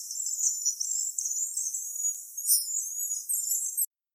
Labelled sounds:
Cedar Waxwing (Bombycilla cedrorum)
- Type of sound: call
- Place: 1, Charlotte (near Charlotte), Mecklenburg, North Carolina, United States
- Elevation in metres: 190
- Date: 2013-04-08 09:00
- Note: In the trees of a garden in a residential area (suburbs of Charlotte)